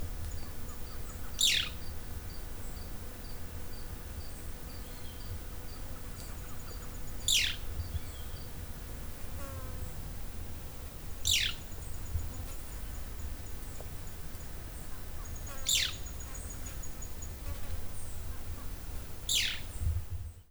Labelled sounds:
White-bearded Manakin (Manacus manacus)
- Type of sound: call
- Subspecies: gutturosus
- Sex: male
- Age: adult
- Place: Niterói, Caminho de Darwin, Brazil
- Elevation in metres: 120
- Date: 2021-03-11 10:00